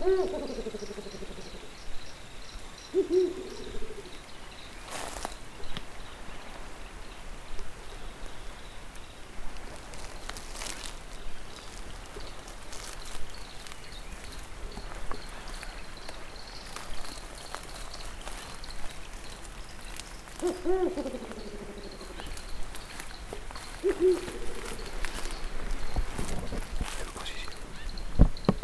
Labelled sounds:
Lesser Horned Owl (Bubo magellanicus)
- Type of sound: song